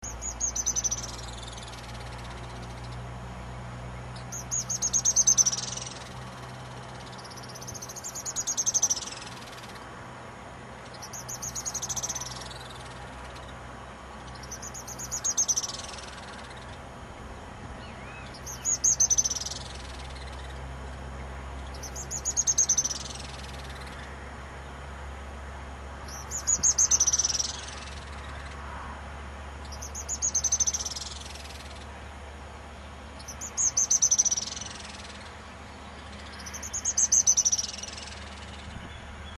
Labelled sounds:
Stripe-crowned Spinetail (Cranioleuca pyrrhophia)
- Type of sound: song
- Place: Minas, Uruguay
- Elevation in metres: 00
- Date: 2006-09-07 8:30